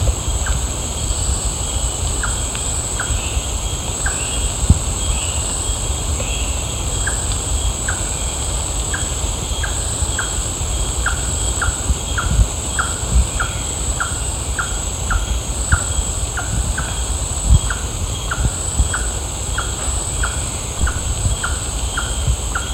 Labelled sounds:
White-tailed Trogon (Trogon chionurus)
- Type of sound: call